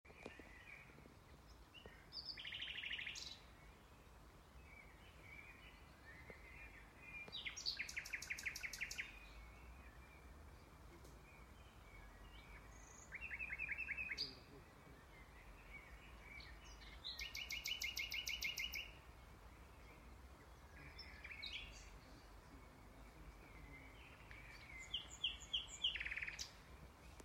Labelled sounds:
Common Nightingale (Luscinia megarhynchos)
- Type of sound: song
- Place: Uppsala, Uppsala, Uppsala län, Sweden
- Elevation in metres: 30
- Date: 2021-05-14 13:42
- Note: Forest edge near a villa environment. In low foliage